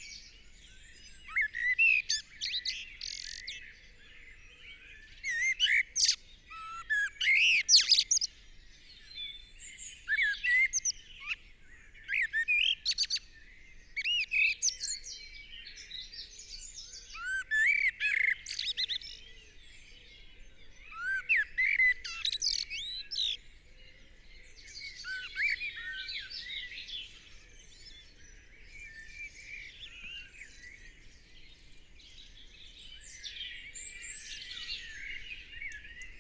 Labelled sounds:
Common Blackbird (Turdus merula)
- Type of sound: song